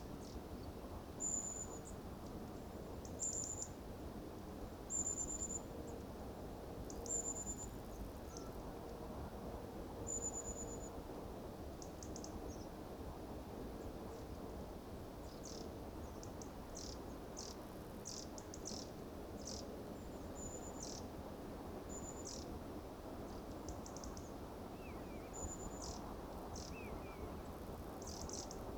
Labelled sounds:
Long-tailed Tit (Aegithalos caudatus)
- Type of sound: call